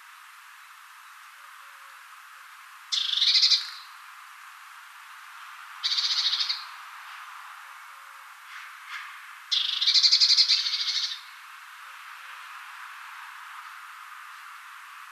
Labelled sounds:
Eurasian Blue Tit (Cyanistes caeruleus)
- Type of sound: call